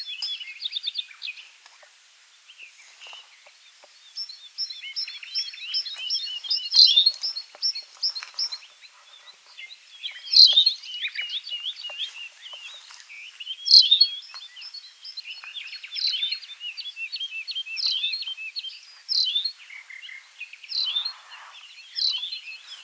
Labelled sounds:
Tawny Pipit (Anthus campestris)
- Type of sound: song